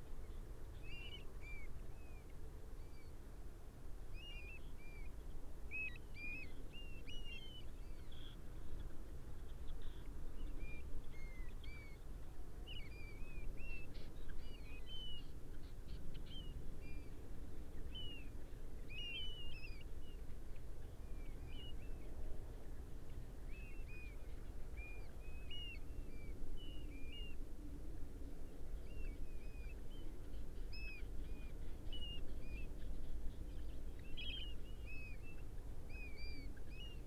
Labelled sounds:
European Golden Plover (Pluvialis apricaria)